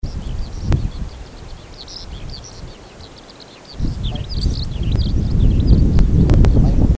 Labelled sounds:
Oriental Skylark (Alauda gulgula)
- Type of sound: song
- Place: Sultanpur Bird Sanctuary Fields, India
- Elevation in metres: 200
- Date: 2011-03-06